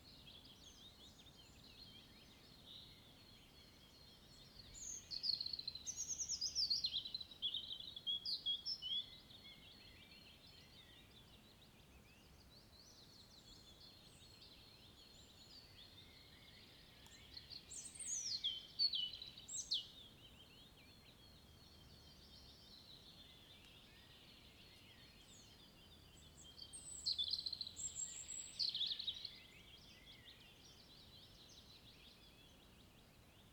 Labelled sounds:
European Robin (Erithacus rubecula)
- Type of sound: song